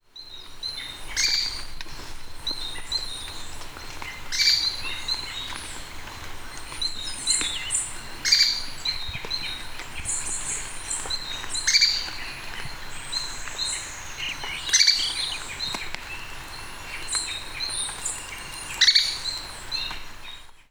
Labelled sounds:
Striped Treehunter (Thripadectes holostictus)
- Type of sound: call
- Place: Napo: 'Cabañas San Isidro', 1-2 km SW Cosanga, Ecuador
- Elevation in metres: 2100
- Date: 2024-03-10 07:24